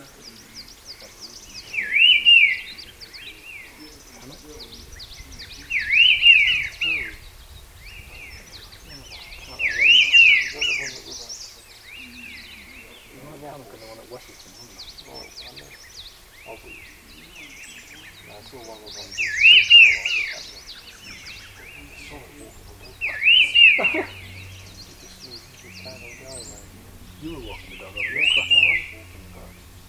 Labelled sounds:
Elliot's Laughingthrush (Trochalopteron elliotii)
- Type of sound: song
- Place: Foping Nature Reserve, Qinling Mountains, Shaanxi, China
- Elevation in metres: 1600
- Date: 2015-05-27 10:00